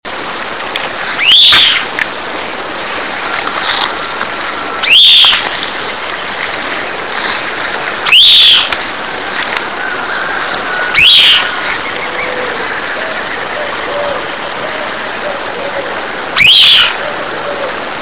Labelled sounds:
Large-tailed Antshrike (Mackenziaena leachii)
- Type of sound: call
- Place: Abelardo Luz, Santa Catarina, Brazil
- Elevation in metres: 600
- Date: 2007-08-15 9:30